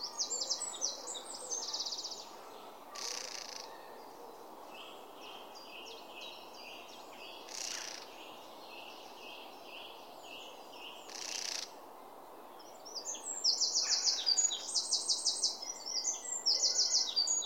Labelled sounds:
Mistle Thrush (Turdus viscivorus)
- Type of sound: call